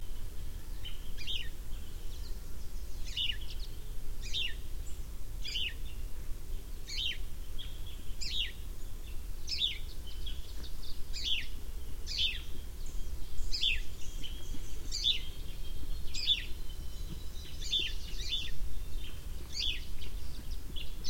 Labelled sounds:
Hutton's Vireo (Vireo huttoni)
- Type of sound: call
- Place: Mex DF entrance Desierto de los Leones, Mexico
- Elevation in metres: 2900
- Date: 2014-02-23 08:00
- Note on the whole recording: perched and moving in the tree, calling